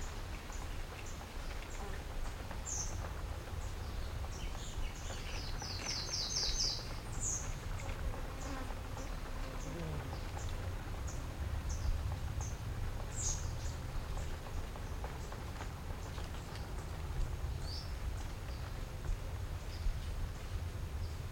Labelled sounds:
Black-capped Tanager (Stilpnia heinei)
- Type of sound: call